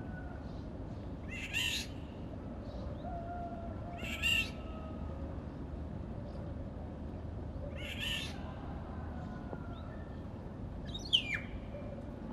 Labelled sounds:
Eurasian Golden Oriole (Oriolus oriolus)
- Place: Mykolaivs'kyi district, Lviv Oblast, Ukraine
- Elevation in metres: 260
- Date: 2021-07-29 07:30